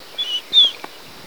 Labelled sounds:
Biak White-eye (Zosterops mysorensis)
- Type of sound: call
- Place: Biak, Indonesia
- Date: 2019-08-21 10:45